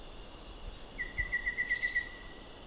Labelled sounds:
Golden Babbler (Cyanoderma chrysaeum)
- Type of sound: song
- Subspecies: frigidum
- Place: Kedah . Gunung Leuser National Park, Sumatra, Indonesia
- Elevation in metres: 1200
- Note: The sound is amplified +10%. Recorded in primary/secondary rainforest